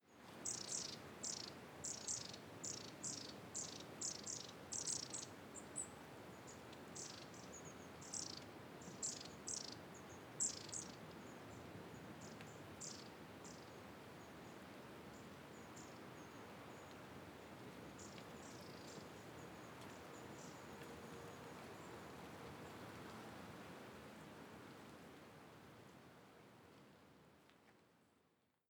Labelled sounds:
Long-tailed Tit (Aegithalos caudatus)
- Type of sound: call
- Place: Naturpark Stromberg-Heuchelberg, Baden-Württemberg, Germany
- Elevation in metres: 300
- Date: 2019-12-08 17:25